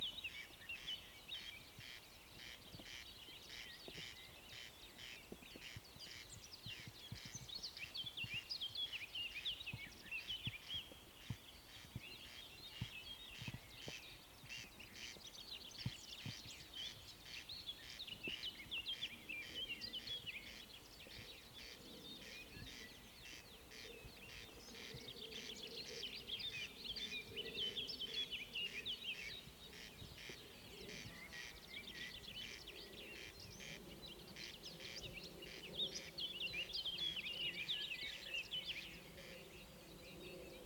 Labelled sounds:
Corn Crake (Crex crex)
- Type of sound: song
- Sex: male
- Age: adult
- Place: Arrondissement de Saint-Claude (near Bellefontaine), Jura, Bourgogne-Franche-Comté, France
- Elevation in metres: 1100
- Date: 2023-06-11 08:51